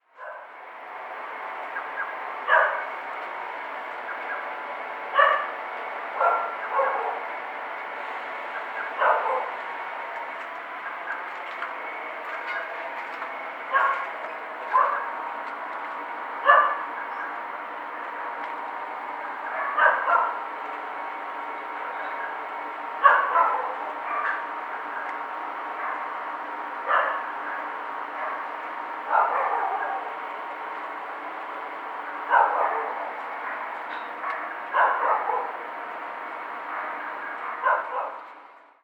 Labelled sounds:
Philippine Nightjar (Caprimulgus manillensis)
- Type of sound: call
- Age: adult
- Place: Quezon City, Metro Manila, Metro Manila, Philippines
- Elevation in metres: 80
- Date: 2021-03-29 20:30
- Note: audio subjected to band-pass filter and normalized